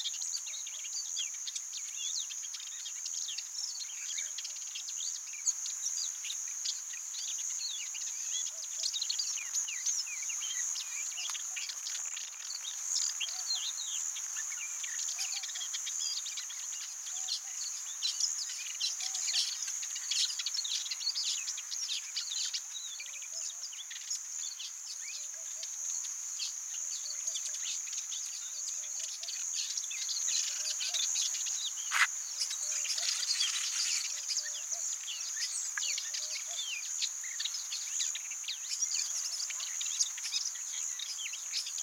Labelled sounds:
Eastern Olivaceous Warbler (Iduna pallida)
- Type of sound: song